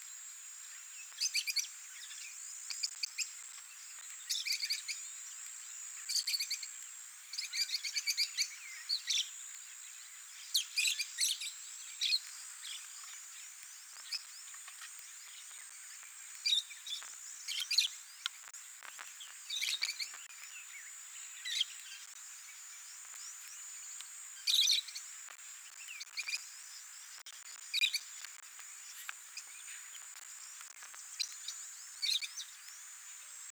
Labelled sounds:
Rosy-faced Lovebird (Agapornis roseicollis)
- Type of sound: call